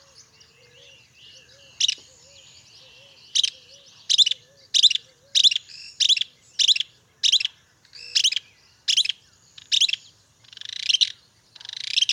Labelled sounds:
Tawny-crowned Pygmy Tyrant (Euscarthmus meloryphus)
- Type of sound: song
- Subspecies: paulus
- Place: Piedras, Tolima, Colombia
- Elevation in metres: 650
- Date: 2022-04-17 08:06